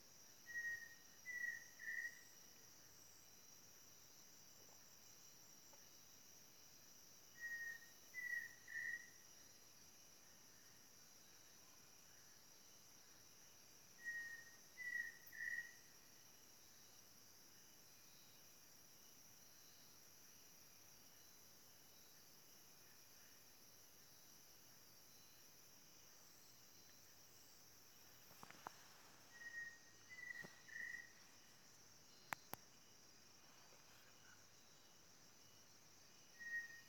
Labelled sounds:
Pheasant Cuckoo (Dromococcyx phasianellus)
- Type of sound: song